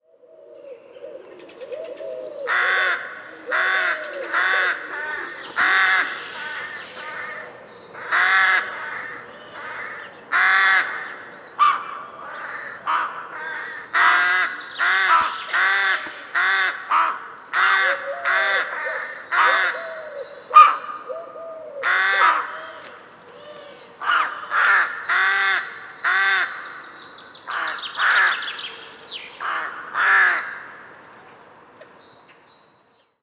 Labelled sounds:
Rook (Corvus frugilegus)
- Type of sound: begging call, call
- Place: Tychy Cyganerii (near Tychy), Tychy, Śląskie, Poland
- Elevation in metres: 260
- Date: 2021-04-25 06:10